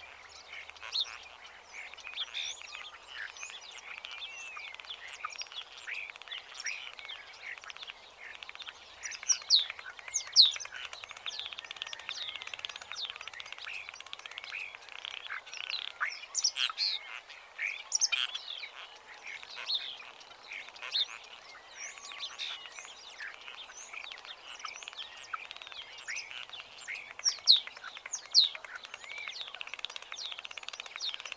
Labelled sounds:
Spotless Starling (Sturnus unicolor)
- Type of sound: song